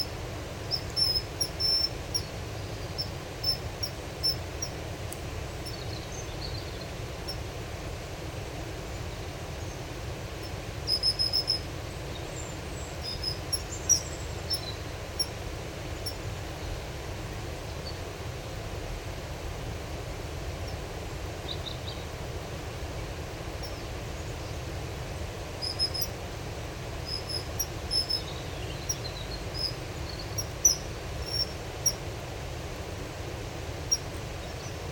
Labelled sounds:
Common Kingfisher (Alcedo atthis)